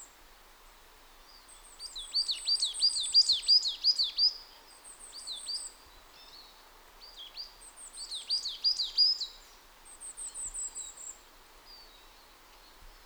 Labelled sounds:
Coal Tit (Periparus ater)